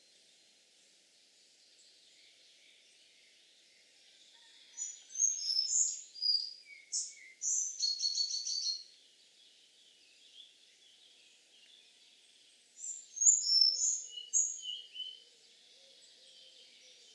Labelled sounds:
Collared Flycatcher (Ficedula albicollis)
- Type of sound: song